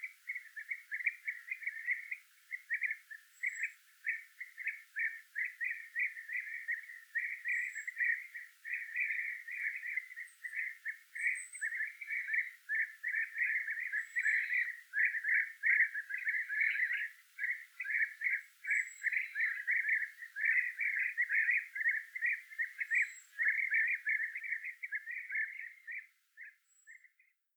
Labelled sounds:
European Bee-eater (Merops apiaster)
- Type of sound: flight call